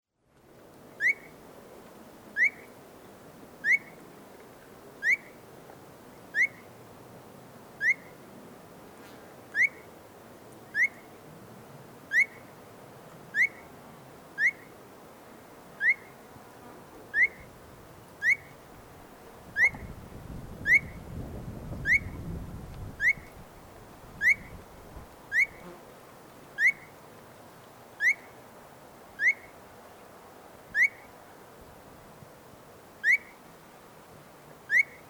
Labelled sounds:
Phainopepla (Phainopepla nitens)
- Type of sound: call
- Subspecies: lepida
- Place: Granite Reef, Maricopa County, Arizona, United States
- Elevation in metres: 400
- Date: 2009-04-08 15:33
- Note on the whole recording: Calls from male, perched atop a mesquite near his nest